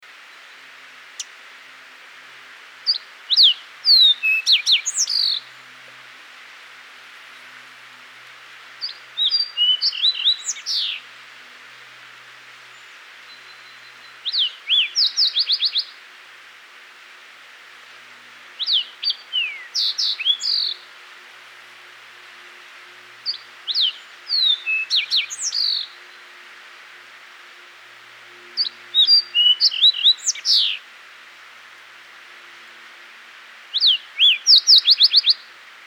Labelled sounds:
Slate-colored Fox Sparrow (Passerella schistacea)
- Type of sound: song
- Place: Yampa River Botanic Park, Routt Co, Colorado, United States
- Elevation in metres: 2100
- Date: 2015-04-25 10:09
- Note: Same individual as XC363143